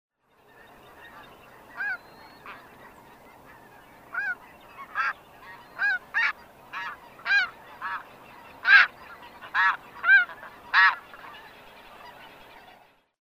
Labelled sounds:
Snow Goose (Anser caerulescens)
- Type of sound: flight call
- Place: Vendel Road, Salton Sea NWR, Brawley, Imperial County, California, United States
- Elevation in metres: -70
- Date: 2018-01-19 11:08
- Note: in flight over geese flock on field